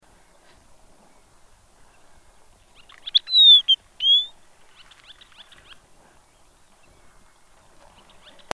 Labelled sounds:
Chocolate-vented Tyrant (Neoxolmis rufiventris)
- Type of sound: song
- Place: Pali Aike entrance road, XII Region, Chile
- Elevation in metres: 100
- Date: 2011-10-27 07:00
- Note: natural vocalization; song from a bird perched on a low knoll